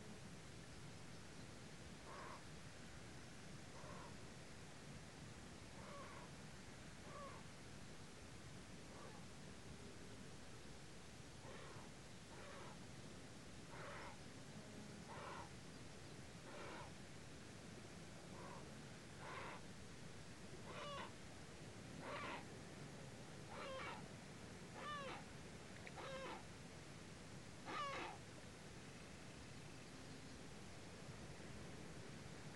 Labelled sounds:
Grey Heron (Ardea cinerea)
- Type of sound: nocturnal flight call